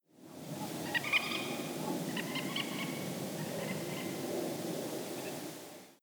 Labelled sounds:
Common Moorhen (Gallinula chloropus)
- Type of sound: nocturnal flight call
- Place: Cordes-sur-Ciel, Tarn, Occitanie, France
- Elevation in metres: 280
- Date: 2020-04-01 01:30